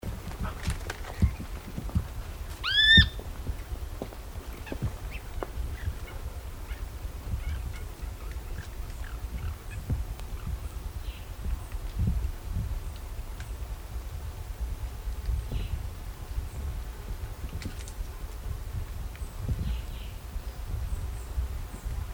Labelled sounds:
Rufous Spinetail (Synallaxis unirufa)
- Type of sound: song
- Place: Parque Natural Tatama, Colombia
- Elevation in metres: 2200
- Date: 2013-03-27 09:30